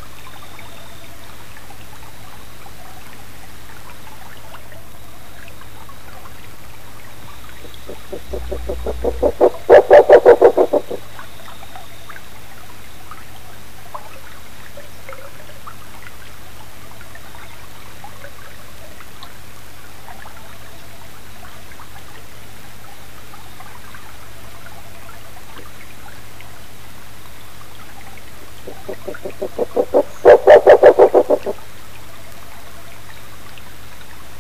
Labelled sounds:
Rusty-barred Owl (Strix hylophila)
- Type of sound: song